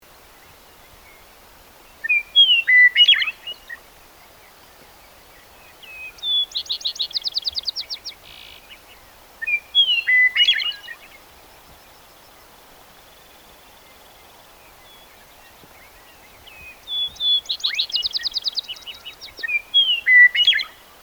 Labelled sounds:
Western Meadowlark (Sturnella neglecta)
- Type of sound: song
- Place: Winnemucca, Humboldt County, Nevada, United States
- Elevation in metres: 1900
- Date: 2019-05-24 05:00
- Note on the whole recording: About 80-100ft away in sagebrush steppe. Many individuals singing in background as well